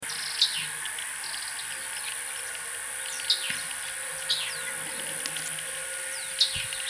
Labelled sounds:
Black-backed Water Tyrant (Fluvicola albiventer)
- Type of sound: call
- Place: Parque do Lago, Salto, São Paulo, Brazil
- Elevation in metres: 500
- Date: 2016-07-30 11:30